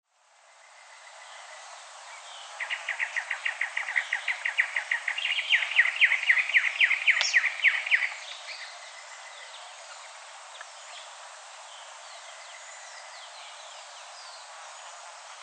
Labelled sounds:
Brown-crowned Tchagra (Tchagra australis)
- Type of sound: song
- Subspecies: emini
- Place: Gwassi Hills, Kenya
- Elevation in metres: 2080
- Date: 2015-10-29 16:00
- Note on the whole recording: Same bird as XC289506